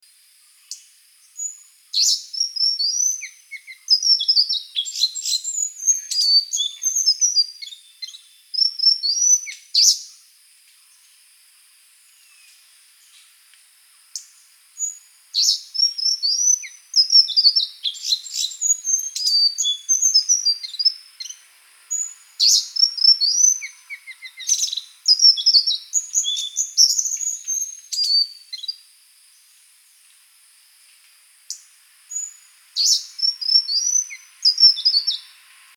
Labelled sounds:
Rufous-browed Flycatcher (Anthipes solitaris)
- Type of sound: song
- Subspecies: solitaris
- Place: Tapan Road, West Sumatra, Sumatra, Indonesia
- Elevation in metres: 1100
- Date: 2016-07-09 07:56